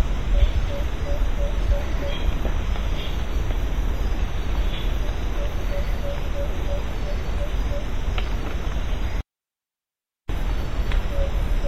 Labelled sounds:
Tawny-bellied Screech Owl (Megascops watsonii)